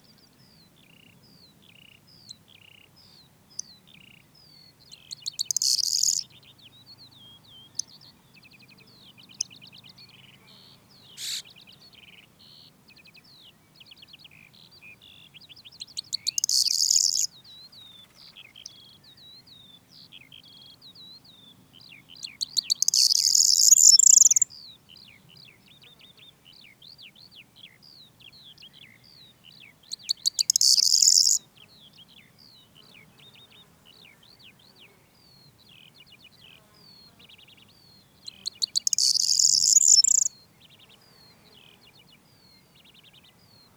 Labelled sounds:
Corn Bunting (Emberiza calandra)